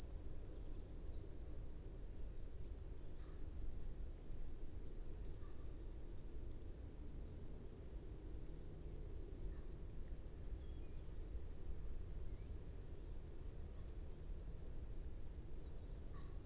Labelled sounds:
Common Blackbird (Turdus merula)
- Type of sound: call
- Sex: male
- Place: Ryedale District (near Helperthorpe), North Yorkshire, England, United Kingdom
- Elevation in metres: 80
- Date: 2016-01-24 07:23
- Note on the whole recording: Blackbird call ... not filtered ... parabolic ... high pitched call